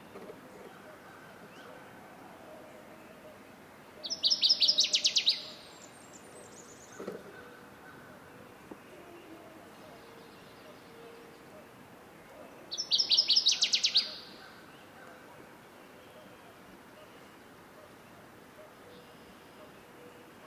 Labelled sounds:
Northern Waterthrush (Parkesia noveboracensis)
- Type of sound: song